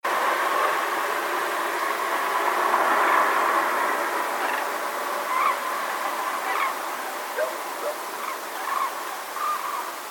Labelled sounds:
Common Crane (Grus grus)
- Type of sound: nocturnal flight call
- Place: Solsonès (near Solsona), Lleida, Catalunya, Spain
- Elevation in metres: 700
- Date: 2021-10-19 23:30